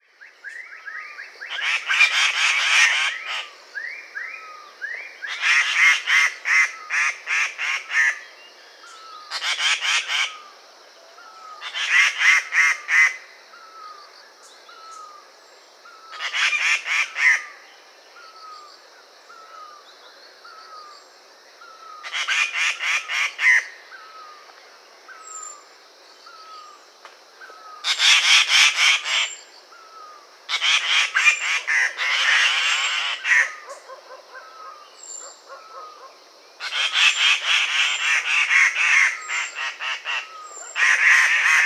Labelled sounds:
Grey Treepie (Dendrocitta formosae)
- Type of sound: call
- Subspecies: himalayana
- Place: Back to Nature Eco Resort - Pokhara, Kaski, Gandaki Province, Nepal
- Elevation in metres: 1030
- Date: 2023-11-01 06:40